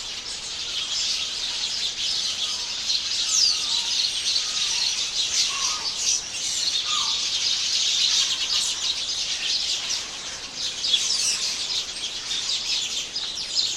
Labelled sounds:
House Sparrow (Passer domesticus)
- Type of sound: call